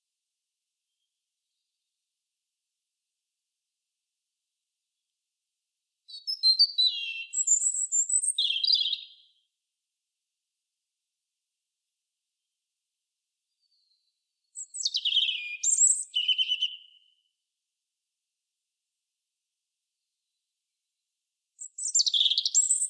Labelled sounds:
European Robin (Erithacus rubecula)
- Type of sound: song